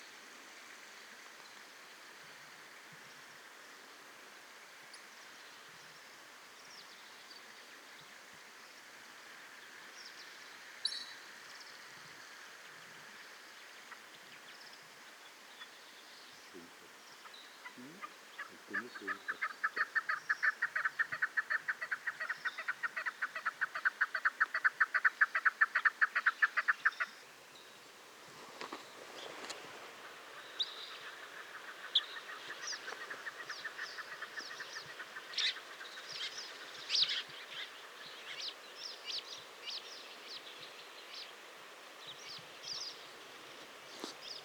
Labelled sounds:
Chukar Partridge (Alectoris chukar)
- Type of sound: song